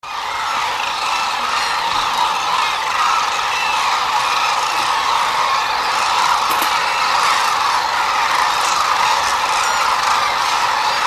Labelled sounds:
Hooded Crane (Grus monacha)
- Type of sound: call
- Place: Arasaki, Japan
- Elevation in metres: 0
- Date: 2009-02-25 07:00
- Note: flock of approx 13,000